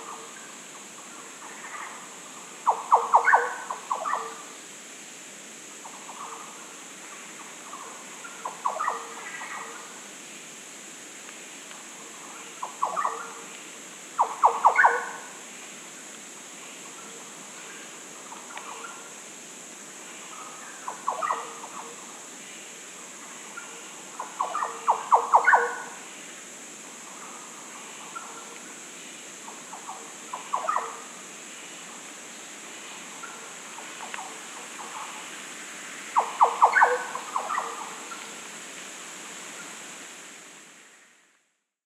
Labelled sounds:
Green Oriole (Oriolus flavocinctus)
- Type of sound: song